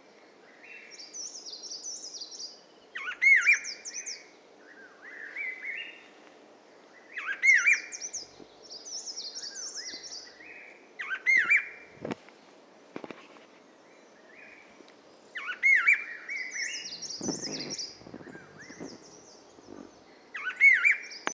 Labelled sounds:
Silver-eared Laughingthrush (Trochalopteron melanostigma)
- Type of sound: song